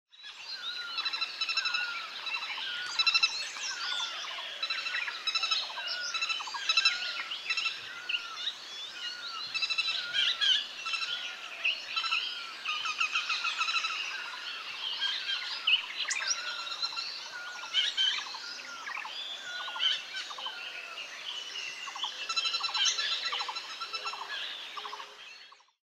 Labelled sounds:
Greater Flameback (Chrysocolaptes guttacristatus)
- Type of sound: call
- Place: Sattal, Nainital, Uttarakhand, India
- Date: 2019-04-15 08:00
- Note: Either this species or Himalayan Flameback. In flight, no white in neck was seen